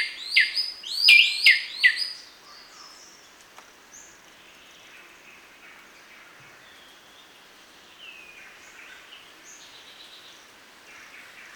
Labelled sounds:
Cinnamon-vented Piha (Lipaugus lanioides)
- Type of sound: song